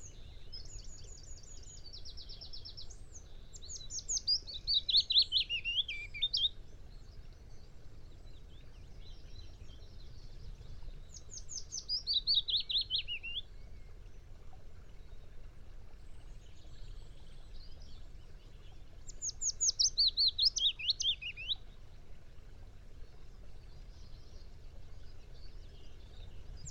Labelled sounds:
Willow Warbler (Phylloscopus trochilus)
- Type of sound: song